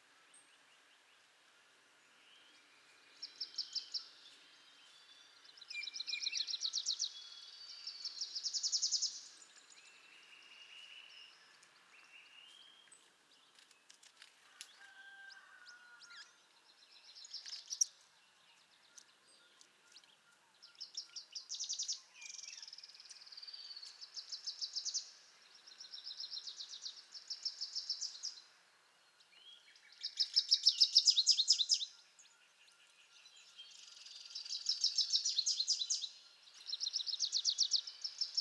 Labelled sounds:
Rufous-capped Warbler (Basileuterus rufifrons)